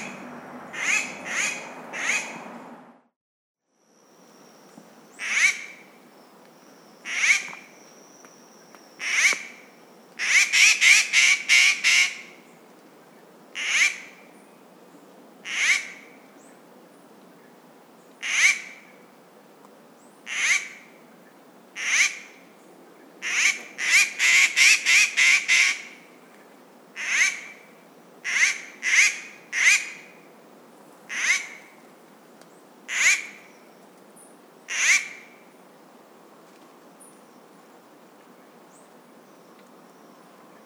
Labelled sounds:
Azure-hooded Jay (Cyanolyca cucullata)
- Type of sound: call